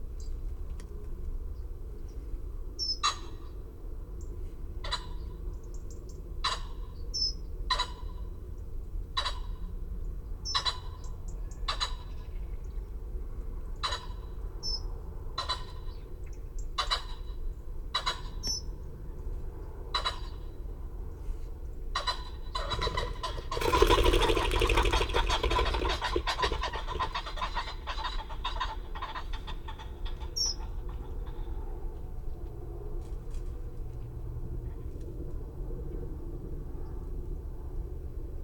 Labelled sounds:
Dunnock (Prunella modularis)
- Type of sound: call